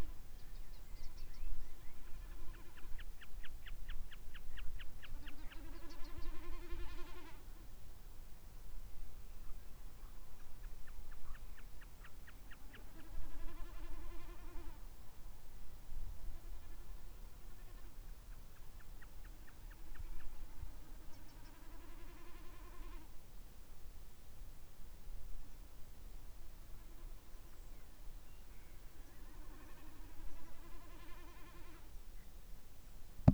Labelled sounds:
Common Snipe (Gallinago gallinago)